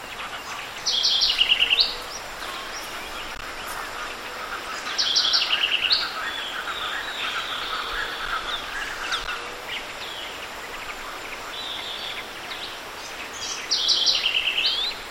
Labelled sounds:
House Wren (Troglodytes aedon)
- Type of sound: song
- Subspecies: clarus
- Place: Lago Lindo, San Martin, Peru
- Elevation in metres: 650
- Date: 2014-05-21 10:30